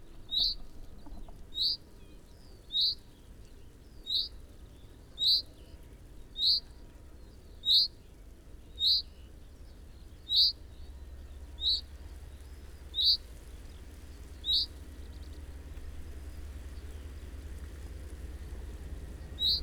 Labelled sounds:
Common Chaffinch (Fringilla coelebs)
- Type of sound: call
- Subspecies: coelebs
- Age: adult
- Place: Ryedale District (near West Lutton), North Yorkshire, England, United Kingdom
- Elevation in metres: 90
- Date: 2022-04-22 06:05